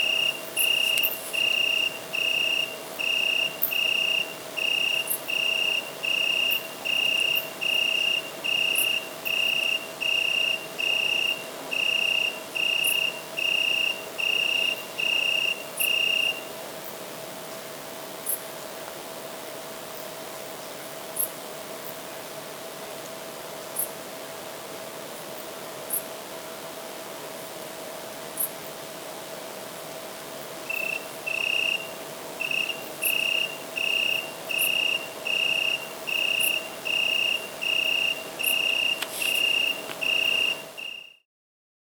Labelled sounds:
Tree Cricket (Oecanthus pellucens)
- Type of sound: song